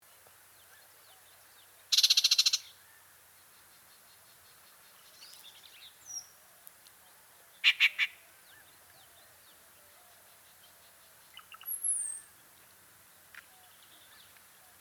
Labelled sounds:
Yellow-breasted Chat (Icteria virens)
- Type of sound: song
- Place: Cibola National Wildlife Refuge (near Cibola), La Paz County, Arizona, United States
- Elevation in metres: 70
- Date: 2020-04-22 07:00